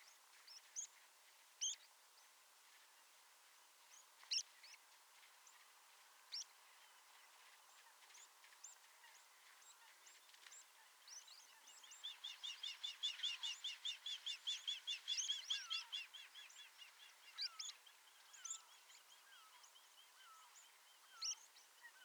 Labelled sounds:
European Rock Pipit (Anthus petrosus)
- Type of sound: flight call